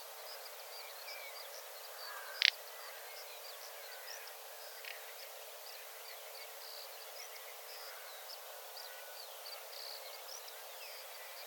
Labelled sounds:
Little Bustard (Tetrax tetrax)
- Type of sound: song